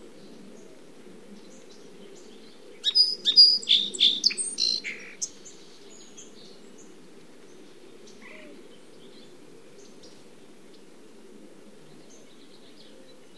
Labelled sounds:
Song Sparrow (Melospiza melodia)
- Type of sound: song